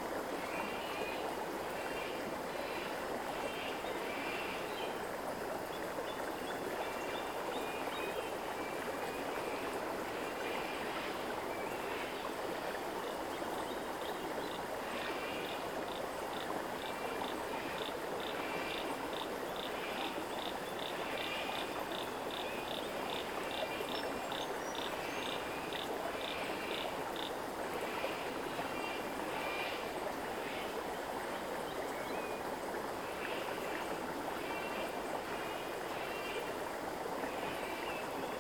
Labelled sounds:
Sulphur-crested Cockatoo (Cacatua galerita)
- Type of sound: call